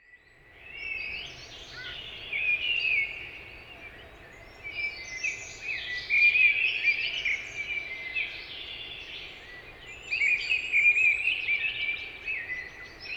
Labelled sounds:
Mistle Thrush (Turdus viscivorus)
- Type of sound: song
- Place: Sierra de Cazorla Comarca (near Cazorla), Jaén, Andalucía, Spain
- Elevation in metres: 1400
- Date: 2018-04-17 08:30